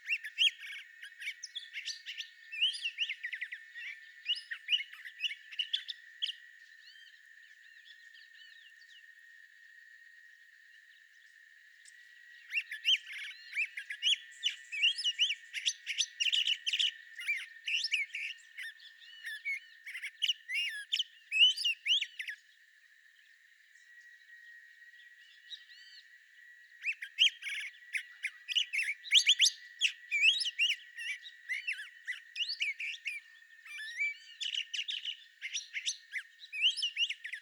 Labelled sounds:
Curve-billed Thrasher (Toxostoma curvirostre)
- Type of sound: song